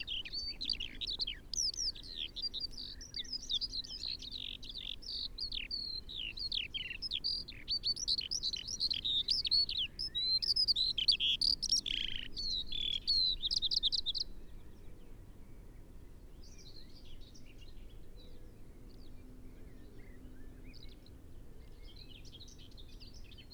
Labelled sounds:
Eurasian Skylark (Alauda arvensis)
- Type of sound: song
- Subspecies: arvensis
- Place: Ryedale District, (near Helperthorpe), North Yorkshire, England, United Kingdom
- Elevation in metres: 80
- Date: 2019-05-08 06:29